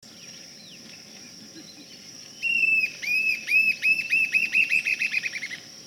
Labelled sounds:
Narrow-billed Woodcreeper (Lepidocolaptes angustirostris)
- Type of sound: song
- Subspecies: bivittatus
- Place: Pousada Do Parque, Brazil
- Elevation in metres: 700
- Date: 2015-10-08 06:30